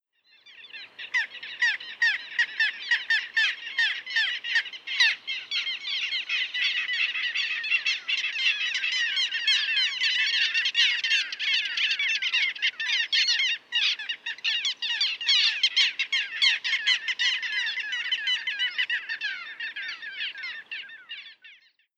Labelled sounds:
Little Gull (Hydrocoloeus minutus)
- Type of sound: call
- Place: Norum, Robertsfors Ö, Robertsfors Municipality, Västerbottens län, Sweden
- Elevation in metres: 0
- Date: 2021-06-30 20:00